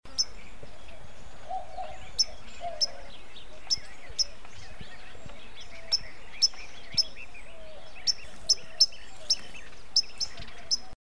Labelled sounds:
White-crowned Sparrow (Zonotrichia leucophrys)
- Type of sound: call
- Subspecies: oriantha
- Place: Rio La Purisima above San Isidro, Baja Sur, Mexico
- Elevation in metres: 100
- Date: 2007-03-16 10:00
- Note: wintering birds; corrected to "call", as pointed out by Scott Olmstead